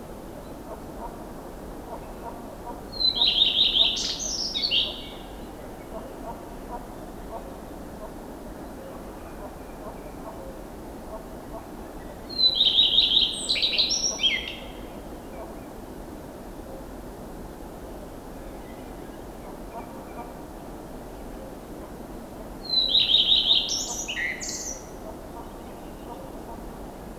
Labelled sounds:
Common Redstart (Phoenicurus phoenicurus)
- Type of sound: song